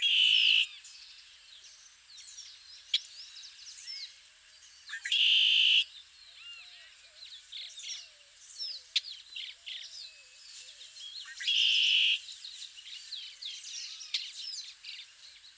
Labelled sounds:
Red-winged Blackbird (Agelaius phoeniceus)
- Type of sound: song